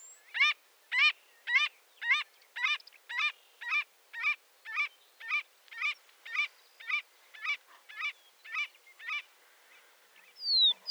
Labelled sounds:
Vesper Sparrow (Pooecetes gramineus)
- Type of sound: song